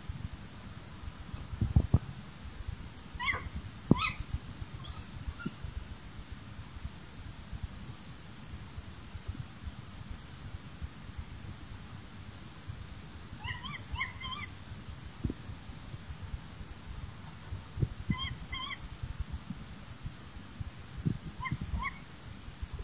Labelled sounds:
Tawny Owl (Strix aluco)
- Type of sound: alarm call